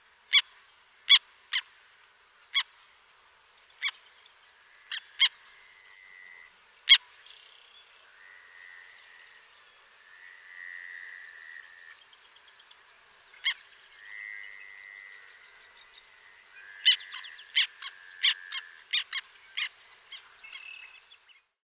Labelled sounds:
Black Tern (Chlidonias niger)
- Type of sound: flight call